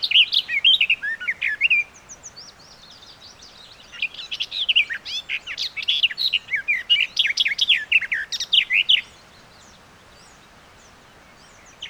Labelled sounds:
Garden Warbler (Sylvia borin)